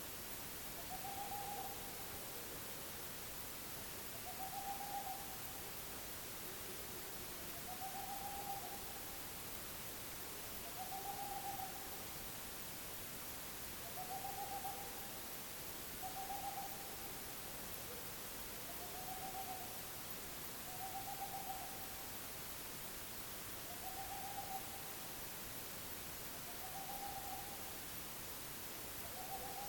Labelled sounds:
Boreal Owl (Aegolius funereus)